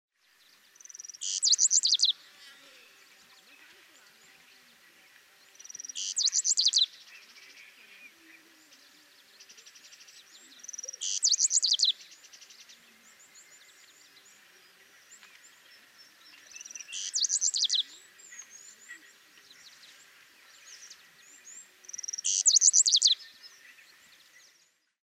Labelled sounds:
Cinnamon-breasted Bunting (Emberiza tahapisi)
- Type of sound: song
- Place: Jemma Valley, Ethiopia
- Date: 2015-12-02 6:30